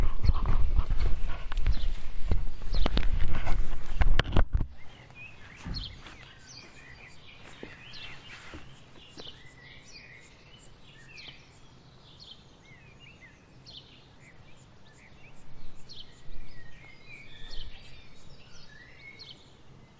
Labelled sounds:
Eurasian Blue Tit (Cyanistes caeruleus)
- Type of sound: song
- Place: Region Hannover (near Uetze), Niedersachsen, Germany
- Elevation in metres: 60
- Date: 2021-04-18 14:25
- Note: Very high pitched song